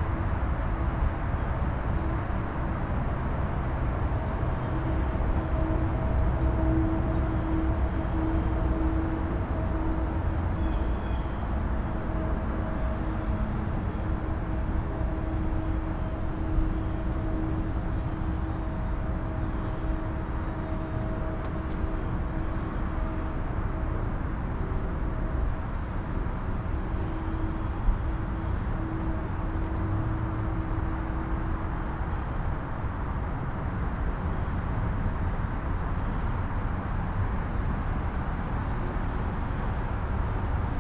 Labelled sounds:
Anaxipha exigua
- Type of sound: calling song